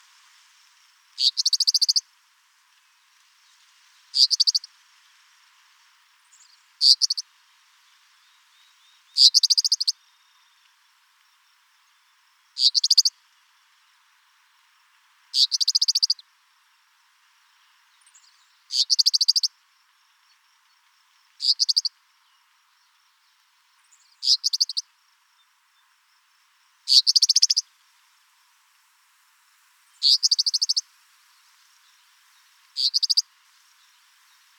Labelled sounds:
Eastern Meadowlark (Sturnella magna)
- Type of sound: call
- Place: United States Kettle Moraine State Park, South Unit, Waukesha Co., Wisconsin, United States
- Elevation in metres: 270
- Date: 2010-06-09 10:00